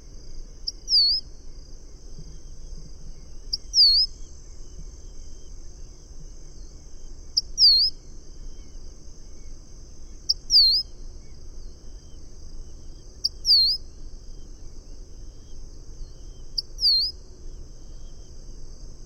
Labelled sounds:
Spot-tailed Nightjar (Hydropsalis maculicaudus)
- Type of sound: song